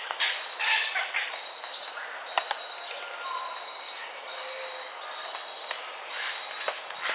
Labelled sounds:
Olive-faced Flatbill (Tolmomyias viridiceps)
- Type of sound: song
- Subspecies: viridiceps
- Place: Parque Nacional Yasuní, Orellana, Ecuador
- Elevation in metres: 240
- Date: 2019-05-28 06:30